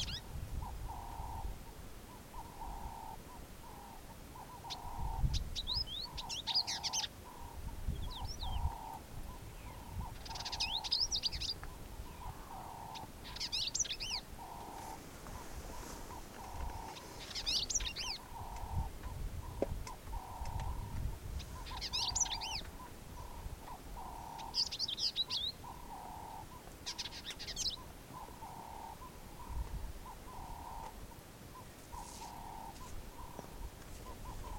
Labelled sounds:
Village Indigobird (Vidua chalybeata)
- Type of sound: song